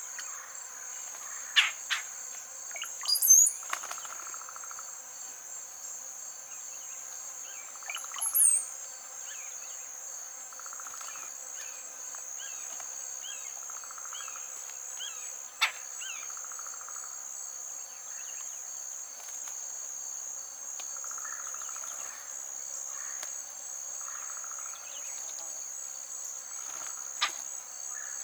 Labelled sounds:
Brown-headed Cowbird (Molothrus ater)